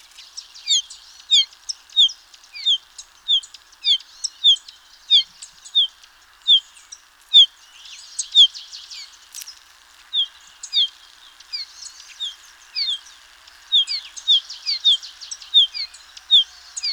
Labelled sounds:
Olive Warbler (Peucedramus taeniatus)
- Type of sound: call